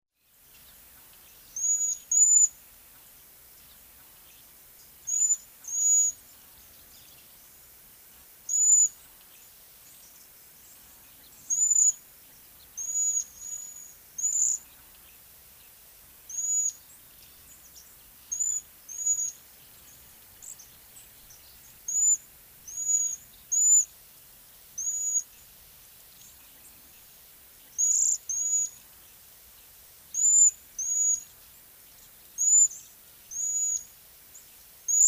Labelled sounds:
Cedar Waxwing (Bombycilla cedrorum)
- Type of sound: call, flight call
- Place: Percha Dam, Caballo Lake State Park, Sierra Co., New Mexico, United States
- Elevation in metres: 1300
- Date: 2016-12-24 10:32